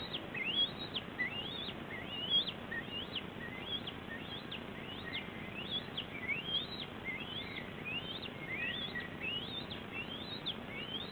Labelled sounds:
Crested Honey Buzzard (Pernis ptilorhynchus)
- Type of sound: begging call